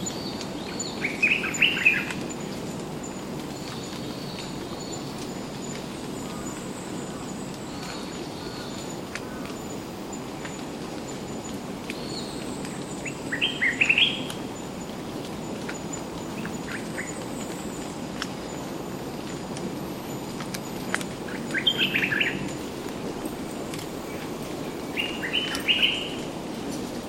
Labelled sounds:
Olive-winged Bulbul (Pycnonotus plumosus)
- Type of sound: song
- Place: Central Catchment Nature Reserve, Singapore
- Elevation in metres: 60
- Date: 2013-08-12 09:30